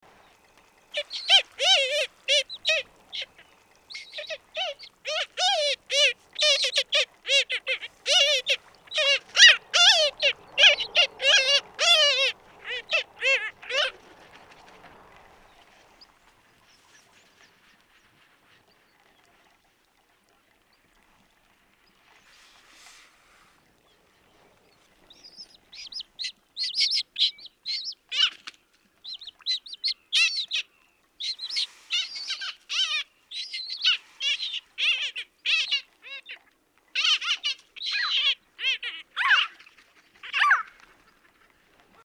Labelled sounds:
Parasitic Jaeger (Stercorarius parasiticus)
- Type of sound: distraction display
- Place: Gaswell Road, Barrow, North Slope Borough, Alaska, United States
- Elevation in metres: 0
- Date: 2014-06-28 10:30
- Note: calls during a broken-wing distraction display from one the same pair of birds as in XC203452